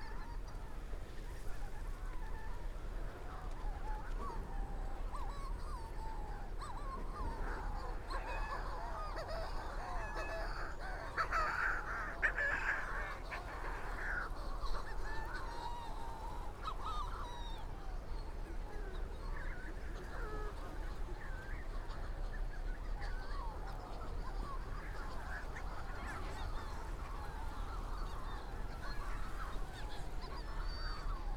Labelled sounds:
Manx Shearwater (Puffinus puffinus)
- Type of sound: call